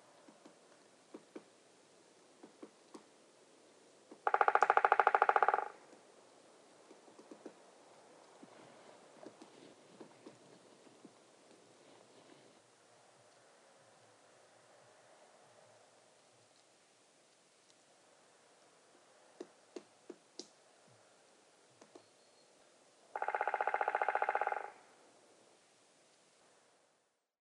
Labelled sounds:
Eurasian Three-toed Woodpecker (Picoides tridactylus)
- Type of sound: drumming